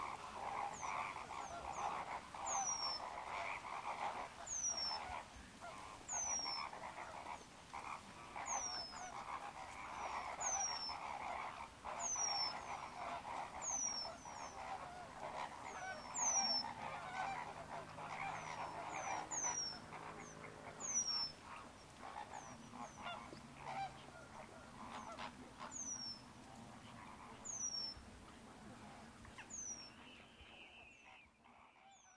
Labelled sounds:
Eurasian Penduline Tit (Remiz pendulinus)
- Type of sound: call
- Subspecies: pendulinus
- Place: Réserve du Pont de Gau, Sainte-Marie-de-la-Mer, France
- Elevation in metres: 0
- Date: 2018-11-08 13:30